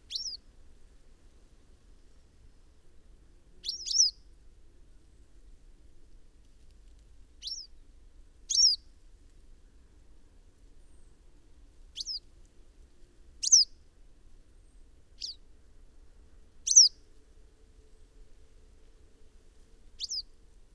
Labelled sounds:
Western Yellow Wagtail (Motacilla flava)